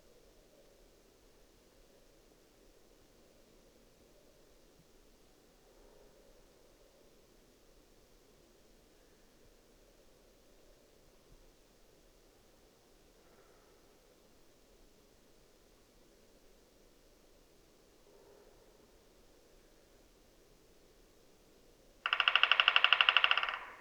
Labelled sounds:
Eurasian Three-toed Woodpecker (Picoides tridactylus)
- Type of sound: drumming